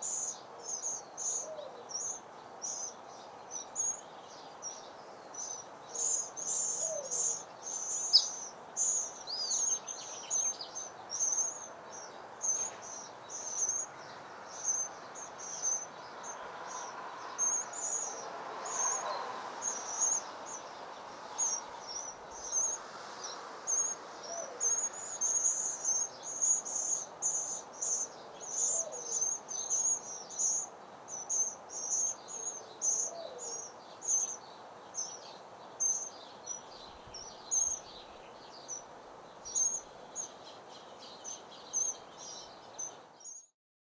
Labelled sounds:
Black Phoebe (Sayornis nigricans)